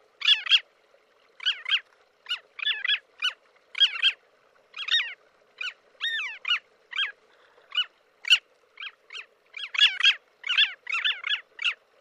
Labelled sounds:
Long-tailed Jaeger (Stercorarius longicaudus)
- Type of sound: allarmcall